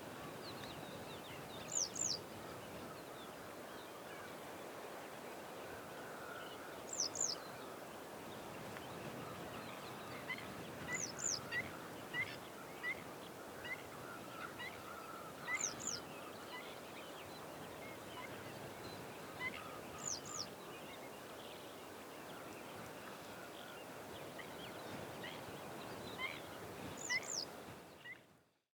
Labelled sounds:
Western Yellow Wagtail (Motacilla flava)
- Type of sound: song